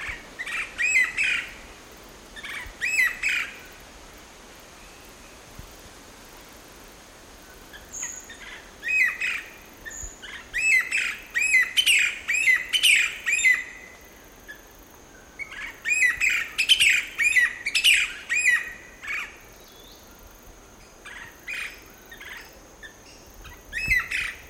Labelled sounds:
Black Nunbird (Monasa atra)
- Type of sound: song